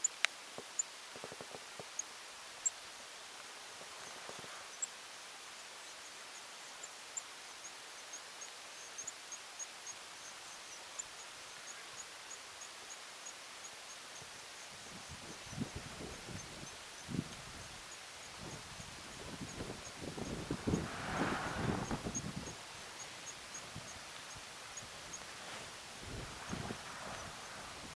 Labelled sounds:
Austral Negrito (Lessonia rufa)